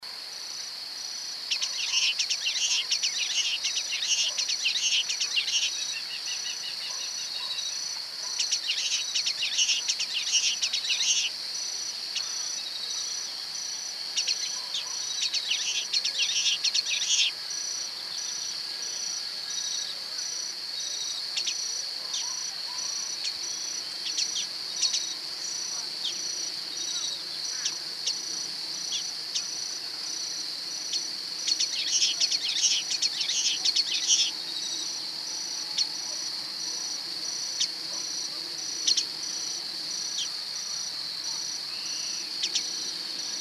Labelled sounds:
Common Waxbill (Estrilda astrild)
- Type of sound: call, song
- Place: Rio Paraíba do Sul, Jacareí, São Paulo, Brazil
- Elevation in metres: 560
- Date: 2007-05-18 9:20